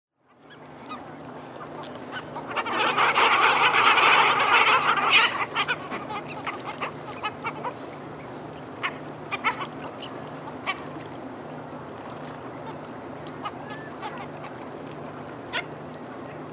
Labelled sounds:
Black Skimmer (Rynchops niger)
- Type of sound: flight call
- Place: South Padre Is, Birding and Nature Center, Cameron County, Texas, United States
- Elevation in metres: 0
- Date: 2017-12-13 12:50
- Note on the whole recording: 200